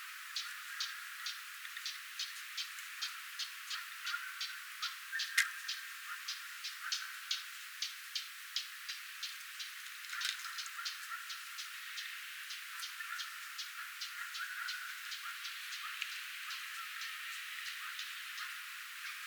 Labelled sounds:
Lesser Whitethroat (Curruca curruca)
- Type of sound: call